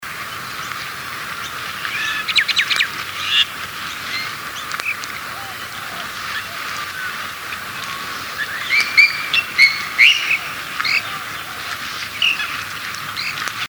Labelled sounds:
Common Myna (Acridotheres tristis)
- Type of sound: song
- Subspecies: tristis
- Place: Centennial Park, Sydney, New South Wales, Australia
- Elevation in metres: 50
- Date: 2007-07-27